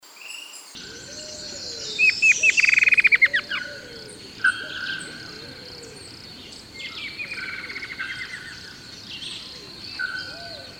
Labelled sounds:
Rufous-margined Antwren (Herpsilochmus rufimarginatus)
- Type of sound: song
- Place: Itanhaem. Chacaras Bopiranga, Brazil
- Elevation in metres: 10
- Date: 2001-10-03 06:30
- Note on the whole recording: Coastal white sand forest. Pair